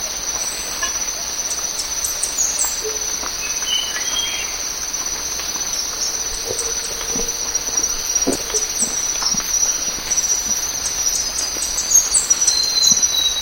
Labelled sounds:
Red-keeled Flowerpecker (Dicaeum australe)
- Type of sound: call, song
- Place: PICOP, Bislig, Mindanao, Philippines
- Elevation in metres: 160
- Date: 2015-01-25 10:30